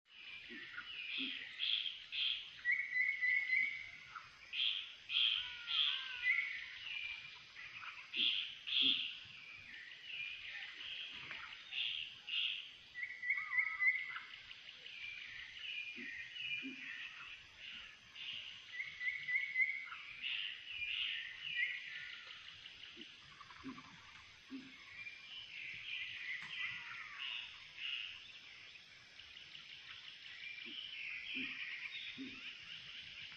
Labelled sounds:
Rüppell's Robin-Chat (Cossypha semirufa)
- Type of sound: imitation, song, mimicry/imitation
- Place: Mandegee farm, oloitoktok, Kenya
- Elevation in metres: 1500
- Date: 2020-11-20 18:13